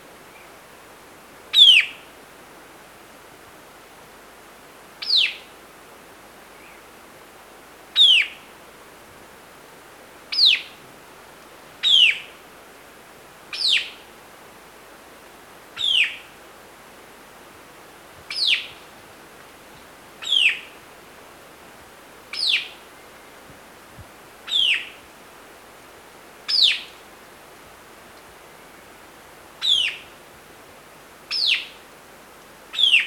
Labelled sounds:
White-capped Tanager (Sericossypha albocristata)
- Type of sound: call